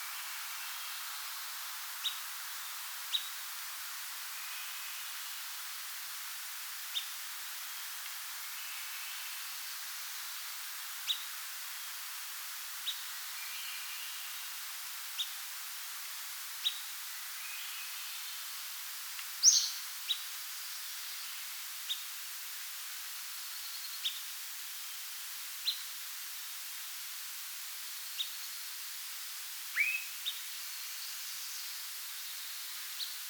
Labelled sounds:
Hammond's Flycatcher (Empidonax hammondii)
- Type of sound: call, song
- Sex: male
- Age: adult
- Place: Bear Springs, Wasco County, Oregon, United States
- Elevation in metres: 950
- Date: 2020-06-11 13:17